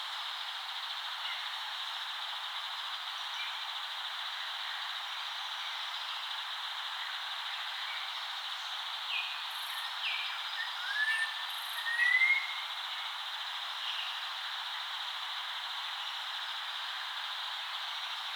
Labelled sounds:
Tanzanian Illadopsis (Illadopsis distans)
- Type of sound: song